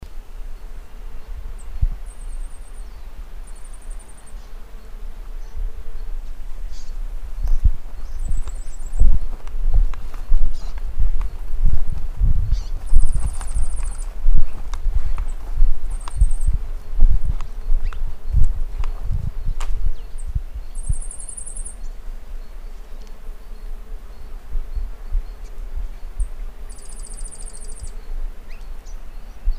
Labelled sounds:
Yellow-faced Grassquit (Tiaris olivaceus)
- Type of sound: song
- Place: Colombia, Valle del Cauca, Municipio de Andalucía, Corregimiento Campo Alegre, Finca Charco de Oro, Humedal La Bolsa
- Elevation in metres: 900
- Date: 2010-03-14 13:00